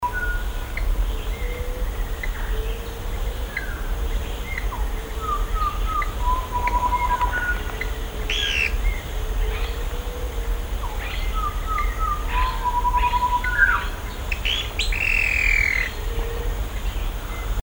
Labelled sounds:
Pale-eyed Pygmy Tyrant (Atalotriccus pilaris)
- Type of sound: call
- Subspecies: pilaris
- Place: Reserva Los Besotes_Vereda Los Besotes (Cerro Los Besotes), municipio Valledupar, Cesar, Colombia
- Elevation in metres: 360
- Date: 2001-05-22 10:19